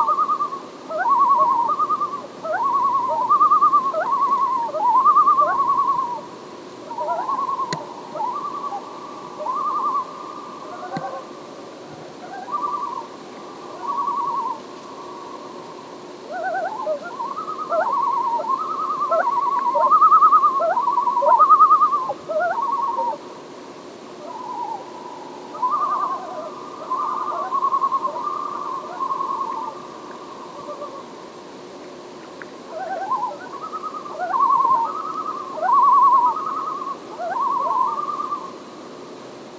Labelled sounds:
Common Loon (Gavia immer)
- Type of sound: call